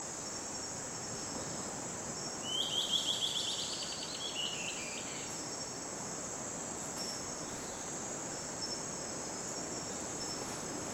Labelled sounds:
Bicolored Antbird (Gymnopithys bicolor)
- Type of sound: song
- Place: La Chocoana, Guachalito, Nuquí, Chocó, Colombia
- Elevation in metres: 10
- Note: In primary forest just after dawn. Same bird as in other recording of this species but much closer. No playback